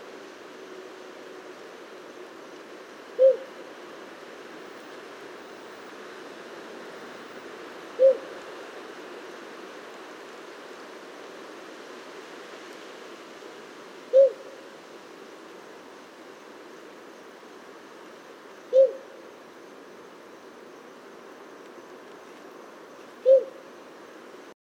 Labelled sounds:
Russet-crowned Motmot (Momotus mexicanus)
- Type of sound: call